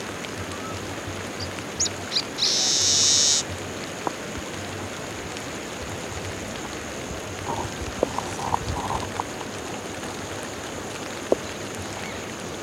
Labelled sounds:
Red-breasted Blackbird (Leistes militaris)
- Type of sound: song